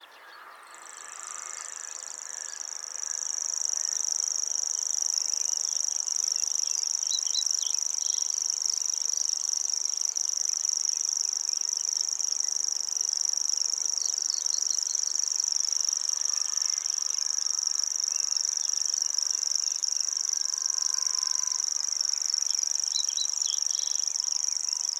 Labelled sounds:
Common Grasshopper Warbler (Locustella naevia)
- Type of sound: song
- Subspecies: naevia
- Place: Reusspitz, Huenenberg ZG, Switzerland
- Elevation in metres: 388
- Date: 2010-06-25 06:00